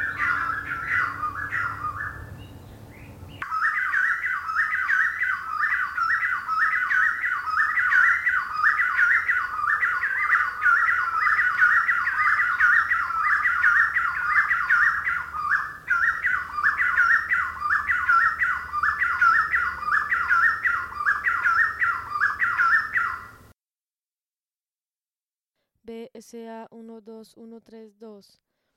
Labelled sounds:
Chestnut Wood Quail (Odontophorus hyperythrus)
- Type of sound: song